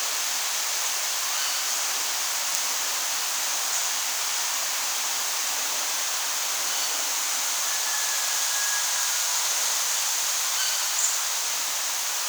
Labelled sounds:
Tawny Owl (Strix aluco)
- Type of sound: call
- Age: adult
- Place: Arrondissement Mechelen (near Bornem), Antwerpen, Vlaams Gewest, Belgium
- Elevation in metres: 10
- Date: 2022-12-03 07:34
- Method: in the hand